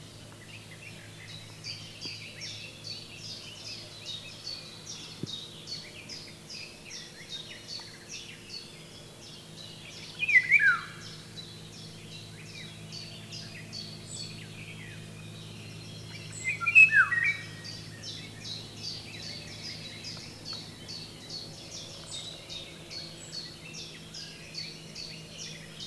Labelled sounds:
Eurasian Golden Oriole (Oriolus oriolus)